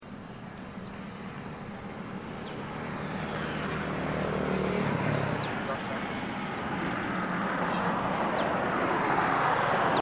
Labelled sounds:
Jerdon's Minivet (Pericrocotus albifrons)
- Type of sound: song
- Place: Bagan, Myanmar
- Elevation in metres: 125
- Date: 2011-01-13 16:30